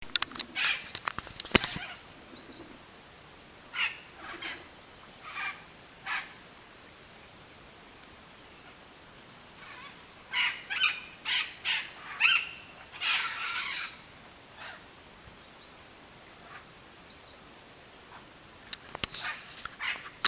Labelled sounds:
Yellow-eared Parrot (Ognorhynchus icterotis)
- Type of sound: song
- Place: Mirador el Roble, Colombia
- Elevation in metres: 2900
- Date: 2024-04-16 08:00